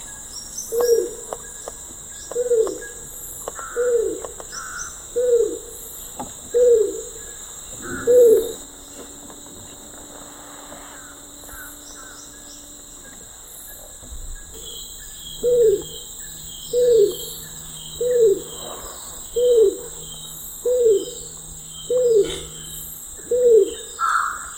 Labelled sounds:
Bornean Ground Cuckoo (Carpococcyx radiceus)